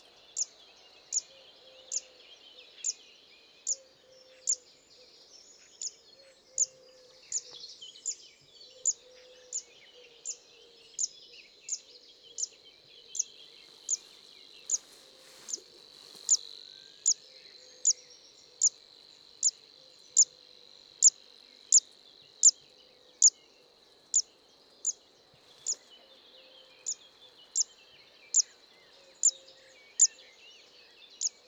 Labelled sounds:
Zitting Cisticola (Cisticola juncidis)
- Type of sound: song